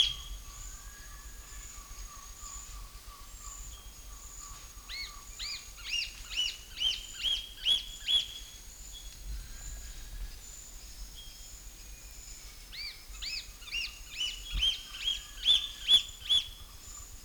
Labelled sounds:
Wing-banded Antbird (Myrmornis torquata)
- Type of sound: song